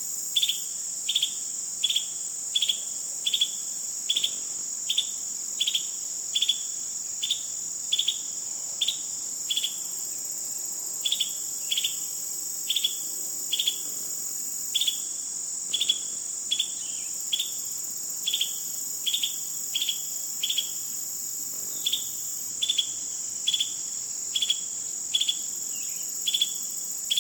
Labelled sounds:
Carolina Wren (Thryothorus ludovicianus)
- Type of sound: alarm call